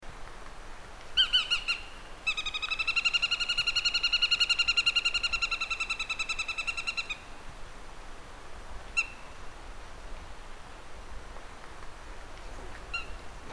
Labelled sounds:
Orange-breasted Falcon (Falco deiroleucus)
- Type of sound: call
- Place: Loreto Road, Napo, Ecuador
- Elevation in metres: 1350
- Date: 2010-12-01 13:00